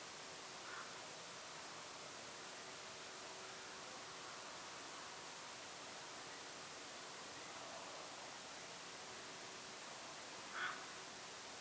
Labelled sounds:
Little Egret (Egretta garzetta)
- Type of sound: call, flight call, nocturnal flight call
- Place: Rochefort, Charente-Maritime, Nouvelle-Aquitaine, France
- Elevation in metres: 10
- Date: 2023-04-22 01:50